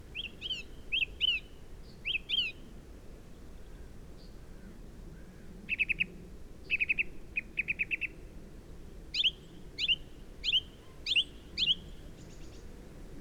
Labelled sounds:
Song Thrush (Turdus philomelos)
- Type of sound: song
- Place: Ryedale District (near Helperthorpe), North Yorkshire, England, United Kingdom
- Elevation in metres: 80
- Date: 2017-03-17 05:28